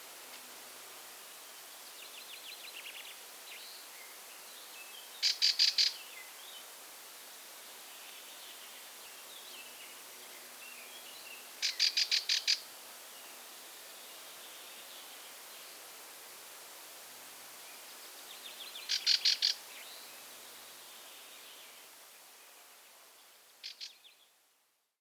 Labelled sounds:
Sardinian Warbler (Curruca melanocephala)
- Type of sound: call